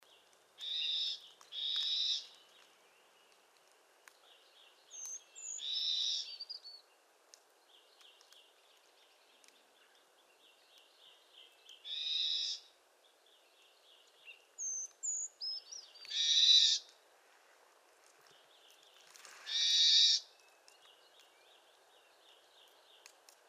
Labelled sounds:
Warbling Vireo (Vireo gilvus)
- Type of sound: alarm call
- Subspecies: brewsteri
- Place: Mesa El Campanero, Yécora, Sonora, Mexico
- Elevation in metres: 2000
- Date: 2018-05-16 05:36